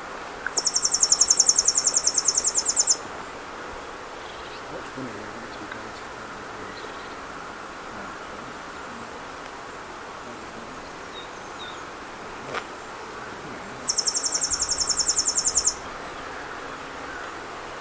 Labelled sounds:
Sichuan Leaf Warbler (Phylloscopus forresti)
- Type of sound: song